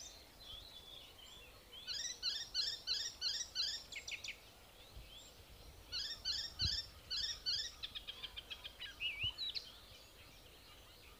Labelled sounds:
Icterine Warbler (Hippolais icterina)
- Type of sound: song